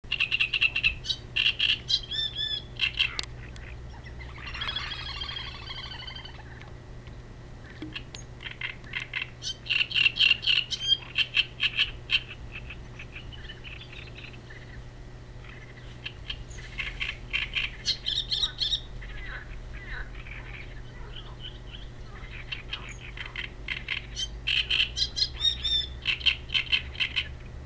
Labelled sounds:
Great Reed Warbler (Acrocephalus arundinaceus)
- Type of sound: song
- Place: Donske, Ukraine
- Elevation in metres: 280
- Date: 2018-05-20 08:30